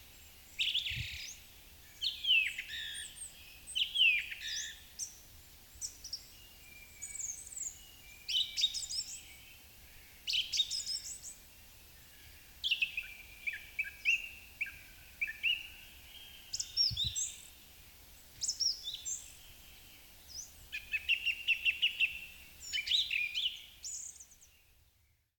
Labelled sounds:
Song Thrush (Turdus philomelos)
- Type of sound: song